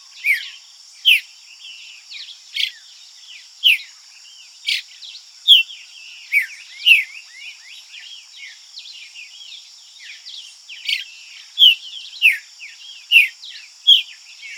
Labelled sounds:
Streaked Saltator (Saltator striatipectus)
- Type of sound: song